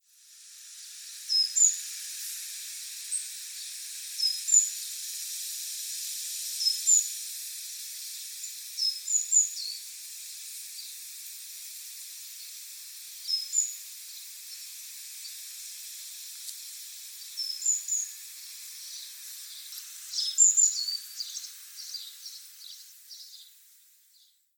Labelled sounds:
Coal Tit (Periparus ater)
- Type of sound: call
- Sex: male
- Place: Avenida Artur Soares, São Vicente, Braga, Portugal
- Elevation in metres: 180
- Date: 2022-05-25 16:04